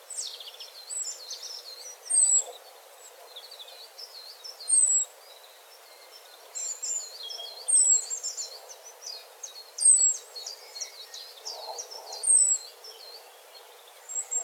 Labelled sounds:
European Robin (Erithacus rubecula)